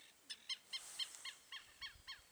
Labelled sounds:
Southern Lapwing (Vanellus chilensis)
- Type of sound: call
- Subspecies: lampronotus
- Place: Barra do Quaraí, Rio Grande do Sul, Brazil
- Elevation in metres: 50
- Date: 2023-07-27